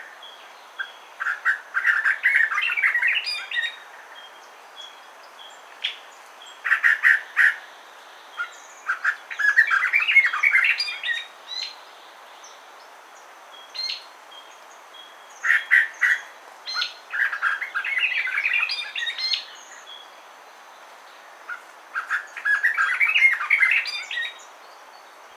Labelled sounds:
Little Greenbul (Eurillas virens)
- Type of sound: song